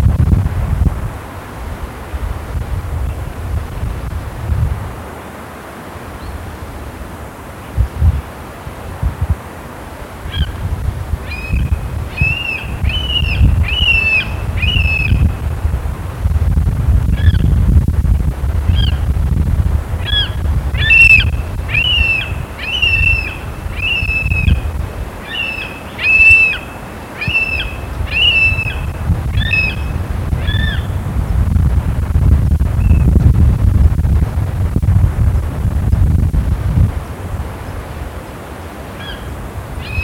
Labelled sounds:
Black-and-chestnut Eagle (Spizaetus isidori)
- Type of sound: begging call